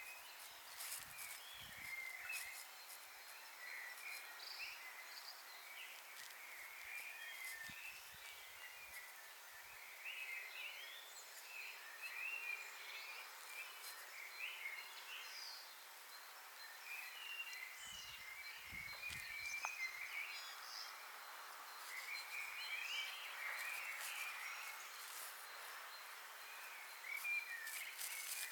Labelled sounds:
Common Blackbird (Turdus merula)
- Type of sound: song